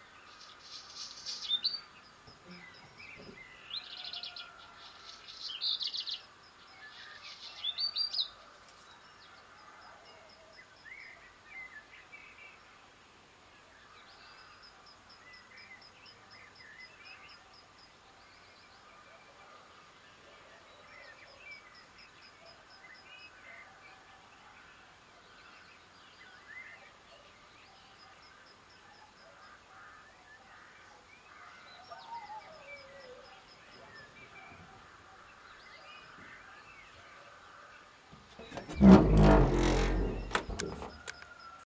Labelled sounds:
Black Redstart (Phoenicurus ochruros)
- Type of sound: song